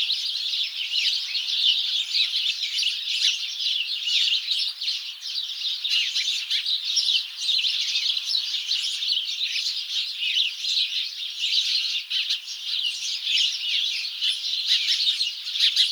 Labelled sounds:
House Sparrow (Passer domesticus)